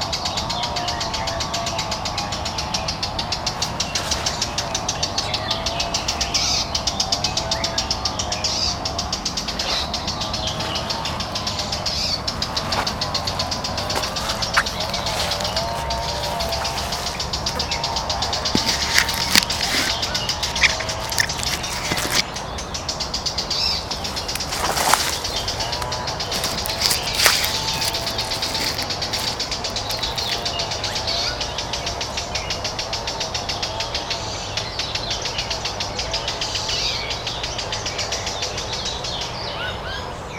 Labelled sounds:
Eurasian Blackcap (Sylvia atricapilla)
- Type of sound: alarm call